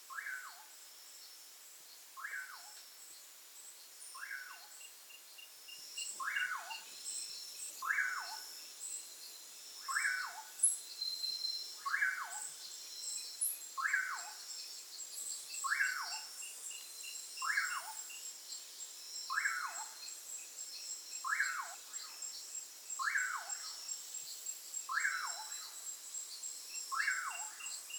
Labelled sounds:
Pauraque (Nyctidromus albicollis)
- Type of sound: song